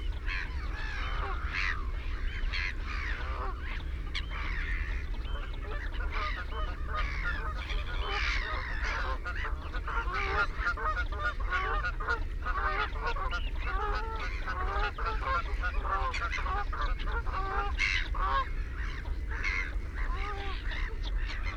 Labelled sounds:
Black-headed Gull (Chroicocephalus ridibundus)
- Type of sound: call